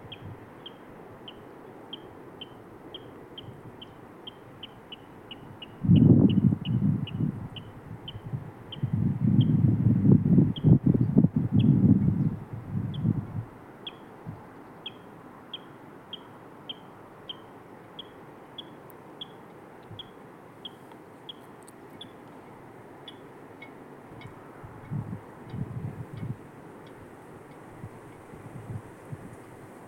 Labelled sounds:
Water Rail (Rallus aquaticus)
- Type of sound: call